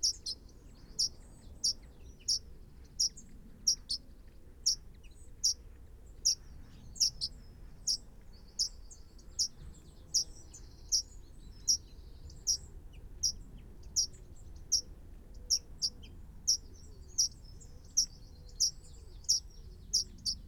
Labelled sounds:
Yellowhammer (Emberiza citrinella)
- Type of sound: call